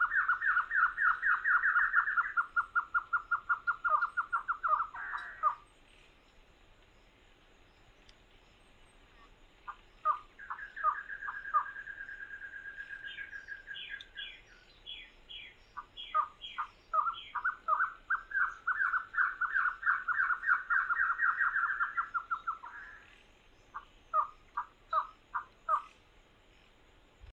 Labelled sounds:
Manu Antbird (Cercomacra manu)
- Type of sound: song